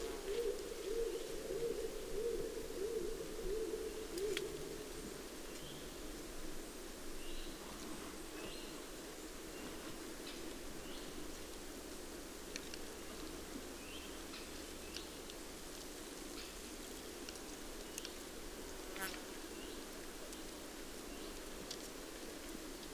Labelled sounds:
Stock Dove (Columba oenas)
- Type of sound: song